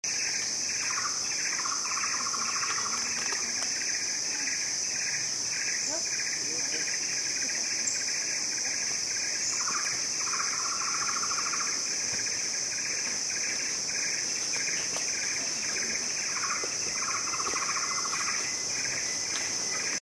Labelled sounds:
Flame-fronted Barbet (Psilopogon armillaris)
- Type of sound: song
- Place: Pronojiwo, Kabupaten Lumajang, Jawa Timur, Indonesia
- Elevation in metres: 900
- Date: 2016-12-20 10:00